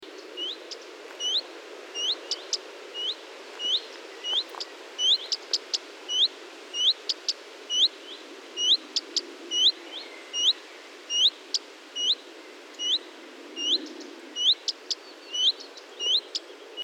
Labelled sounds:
Common Redstart (Phoenicurus phoenicurus)
- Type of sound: alarm call
- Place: Dune reserve near Castricum, Noord-Holland, Netherlands
- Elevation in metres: 0
- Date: 2009-06-05 15:50
- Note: Bird seen: female. Birds apparently near nest. Both 'whee' and 'tick...tick' concern the bird. Think that most of the 'tick...tick' business concerns the male who was also present